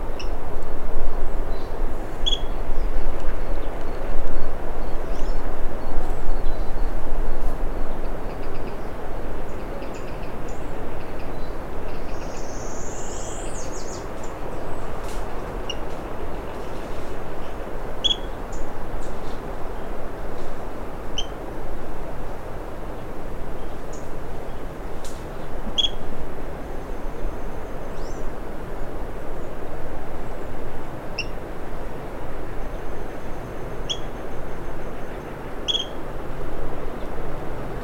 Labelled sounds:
Hangnest Tody-Tyrant (Hemitriccus nidipendulus)
- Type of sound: song